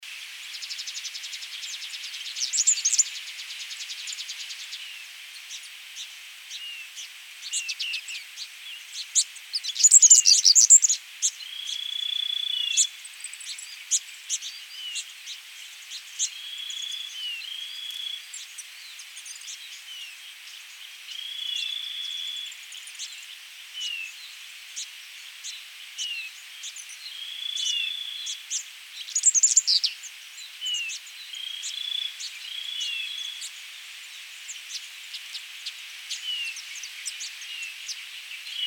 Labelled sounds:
Northern Double-collared Sunbird (Cinnyris reichenowi)
- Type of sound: song
- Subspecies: reichenowi
- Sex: male
- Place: Kirinyaga County, Kenya
- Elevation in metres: 2100
- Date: 2018-11-13 15:01
- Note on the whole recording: Thanks to James Bradley for confirming the ID